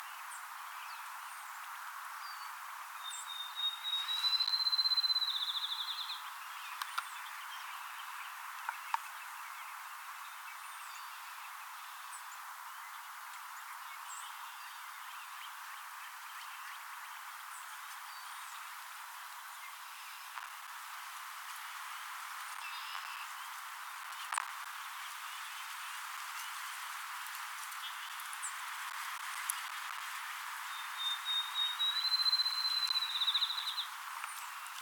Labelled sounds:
Field Sparrow (Spizella pusilla)
- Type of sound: song
- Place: Big Brook Park (near Marlboro), Monmouth County, New Jersey, United States
- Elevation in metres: 50
- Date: 2022-04-08 08:30